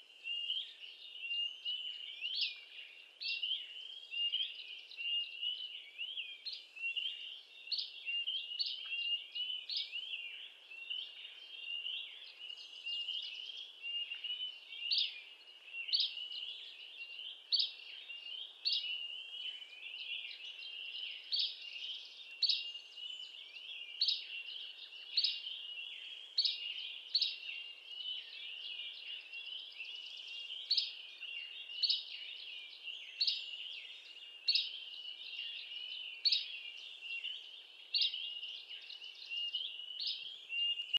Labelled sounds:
Buff-breasted Flycatcher (Empidonax fulvifrons)
- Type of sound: dawn song